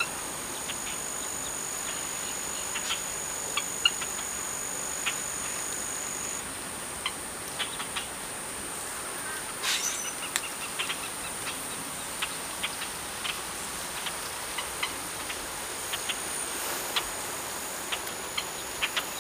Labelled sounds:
Sora (Porzana carolina)
- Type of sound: call